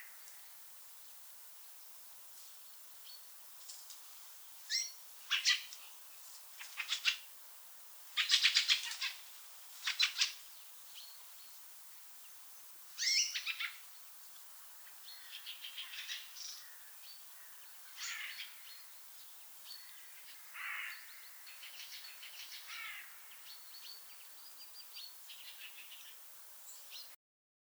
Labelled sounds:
Fieldfare (Turdus pilaris)